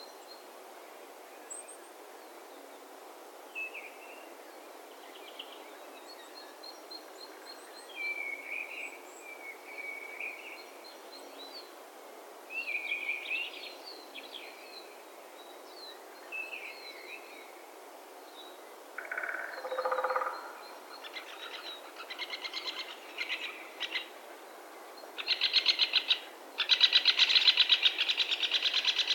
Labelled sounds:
Great Spotted Woodpecker (Dendrocopos major)